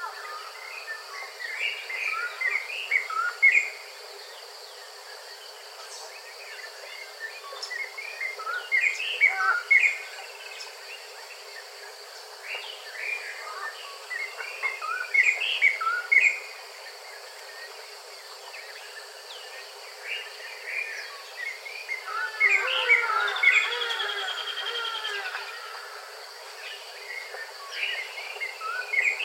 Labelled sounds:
White-browed Robin-Chat (Cossypha heuglini)
- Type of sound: call